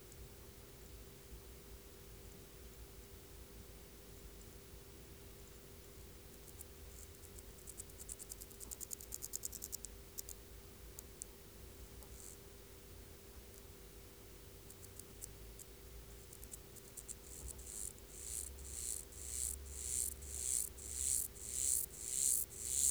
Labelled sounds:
Mottled Grasshopper (Myrmeleotettix maculatus)